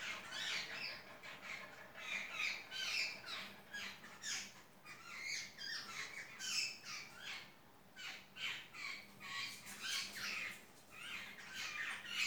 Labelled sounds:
Jungle Babbler (Argya striata)
- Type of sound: begging call